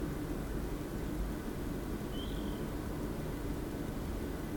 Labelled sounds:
Water Rail (Rallus aquaticus)
- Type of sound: flight call
- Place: Uppsala, Uppsala, Uppsala län, Sweden
- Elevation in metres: 30
- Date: 2022-06-30 00:20